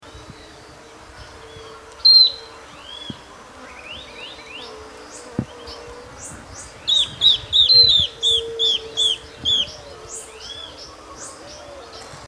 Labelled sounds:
Rufous Casiornis (Casiornis rufus)
- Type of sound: call, song
- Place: Poconé, Mato Grosso, Brazil
- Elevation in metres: 120
- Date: 2020-11-02 07:00